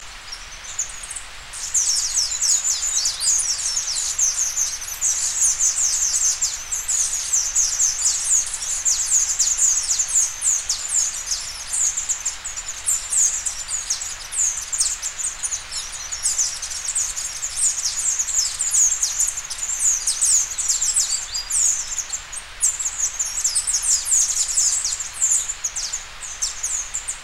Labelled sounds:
Gilt-edged Tanager (Tangara cyanoventris)
- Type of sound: song
- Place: Serra da Canastra, Minas Gerais, Brazil
- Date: 2004-08-02 09:00
- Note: ID certainty 100%. (Archiv. tape 329 side A track 36 seq. A)